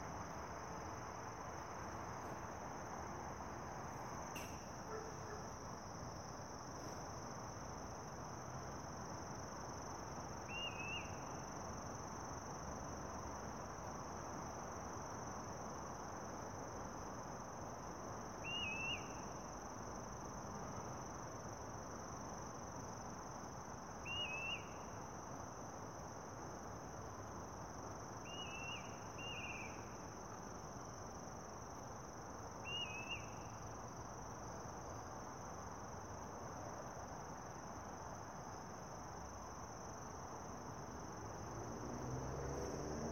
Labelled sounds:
Montane Nightjar (Caprimulgus poliocephalus)
- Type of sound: song